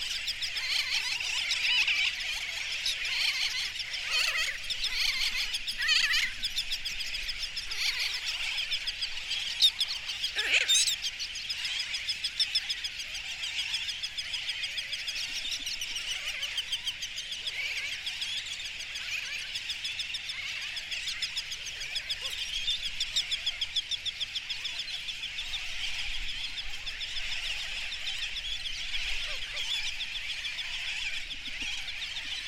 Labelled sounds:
Sooty Tern (Onychoprion fuscatus)
- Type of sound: call